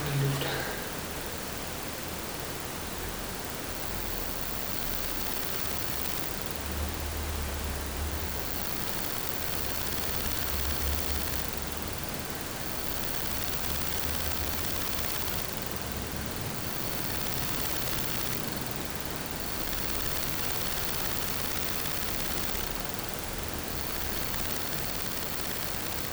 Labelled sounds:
Eurasian meadow katydid (Conocephalus dorsalis)
- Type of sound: calling song
- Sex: male
- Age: adult
- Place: Rheinland-Pfalz, Rodenbacher Bruch, Germany
- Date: 1980-08-18
- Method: studio recording
- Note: Filename: codo8004_125.wav; light: position-detection lamp; tape no.: R80-5; oder CH0952